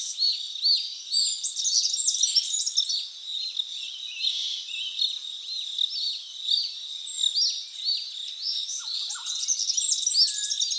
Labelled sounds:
Alpine Swift (Tachymarptis melba)
- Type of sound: flight call